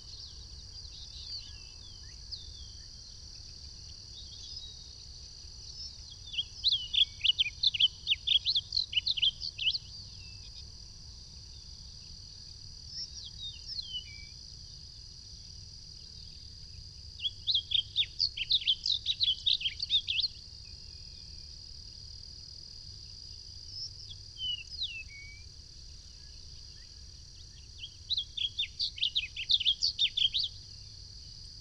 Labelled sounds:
Blue Grosbeak (Passerina caerulea)
- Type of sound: song